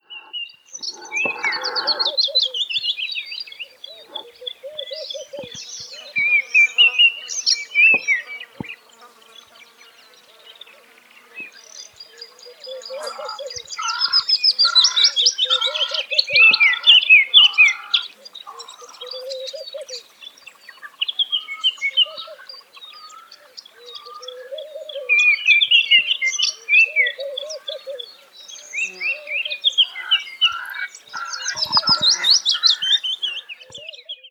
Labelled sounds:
White-throated Robin-Chat (Cossypha humeralis)
- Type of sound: call
- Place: Ventersdorp, Southern DC, North West, South Africa
- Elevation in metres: 1500
- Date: 2019-03-14 06:30
- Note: Calling from thick growth of thorn trees